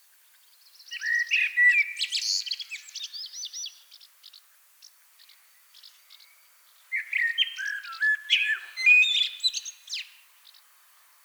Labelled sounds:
Common Blackbird (Turdus merula)
- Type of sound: song